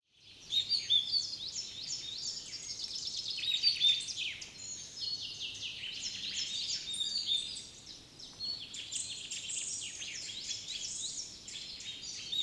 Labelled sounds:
Great Tit (Parus major)
- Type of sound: call
- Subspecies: intermedius
- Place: Darkesh, Maneh Va Samalqan, North Khorasan Province, Iran
- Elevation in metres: 1600
- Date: 2022-04-30 06:15